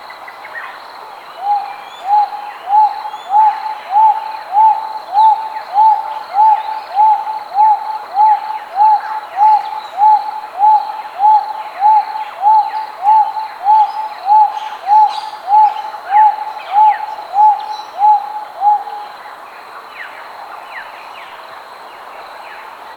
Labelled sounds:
Wonga Pigeon (Leucosarcia melanoleuca)
- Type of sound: call